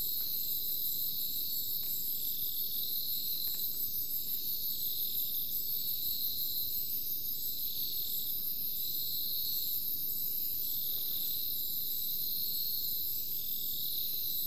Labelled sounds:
Southern Cassowary (Casuarius casuarius)
- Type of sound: call